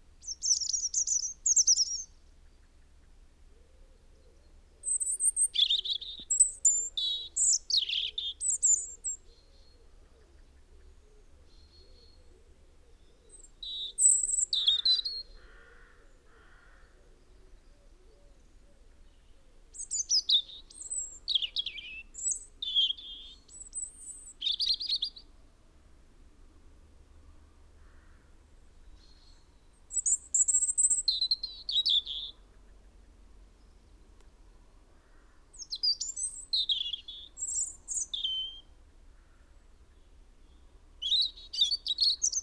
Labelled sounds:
European Robin (Erithacus rubecula)
- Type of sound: song